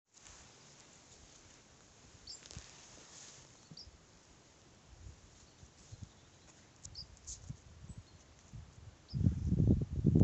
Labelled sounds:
White-throated Sparrow (Zonotrichia albicollis)
- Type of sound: call
- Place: Arrondissement de Brest (near Ushant), Finistere, Brittany, France
- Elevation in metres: 40
- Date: 2021-10-17 12:00